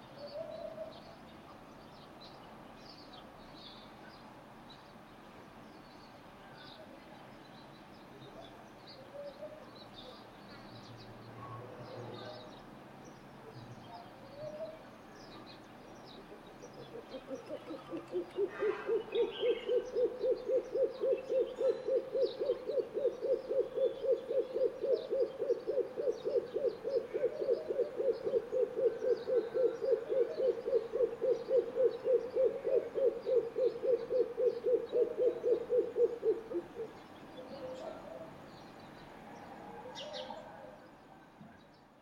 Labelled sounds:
Speckled Pigeon (Columba guinea)
- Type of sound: song